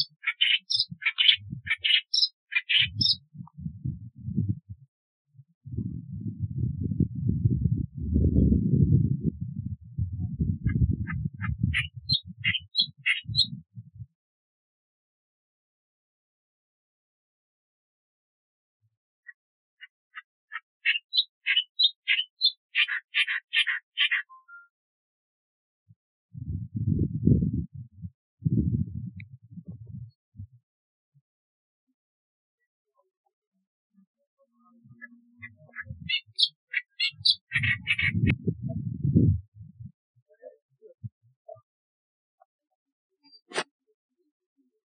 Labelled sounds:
Clamorous Reed Warbler (Acrocephalus stentoreus)
- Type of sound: song